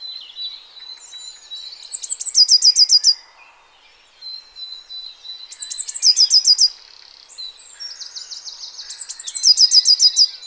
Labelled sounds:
Eurasian Blue Tit (Cyanistes caeruleus)
- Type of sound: song